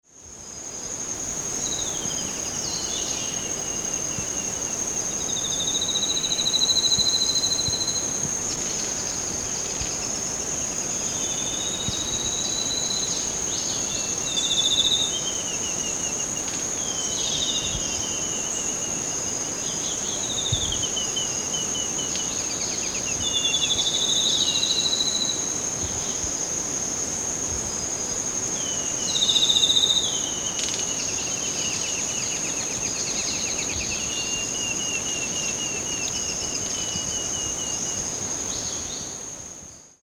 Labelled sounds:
Cinnamon Becard (Pachyramphus cinnamomeus)
- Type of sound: display? song
- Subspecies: cinnamomeus
- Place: Esmeraldas: Reserva Jatun Sacha de Bilsa, Ecuador
- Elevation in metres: 550